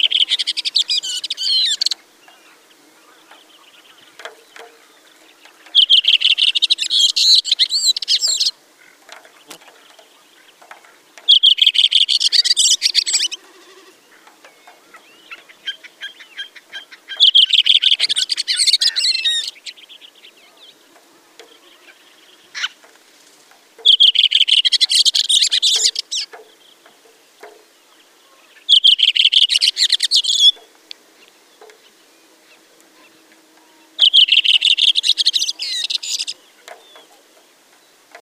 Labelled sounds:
Redwing (Turdus iliacus)
- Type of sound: song